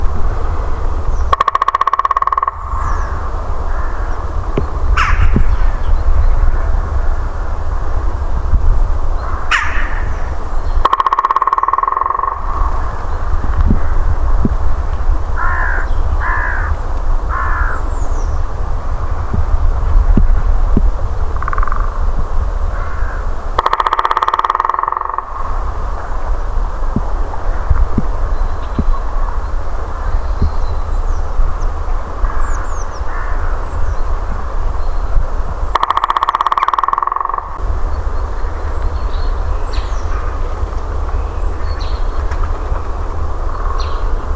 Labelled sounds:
White-backed Woodpecker (Dendrocopos leucotos)
- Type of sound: drumming
- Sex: male
- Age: adult
- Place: Stornäset, Sundsvall, Västernorrlands län, Sweden
- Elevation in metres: 20
- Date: 2021-03-18 08:30